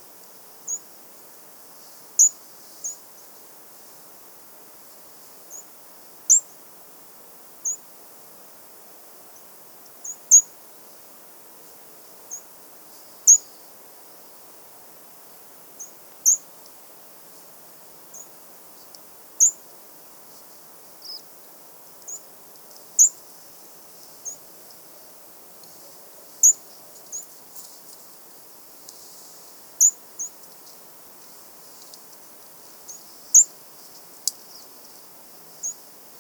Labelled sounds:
Buffy Helmetcrest (Oxypogon stuebelii)
- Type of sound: call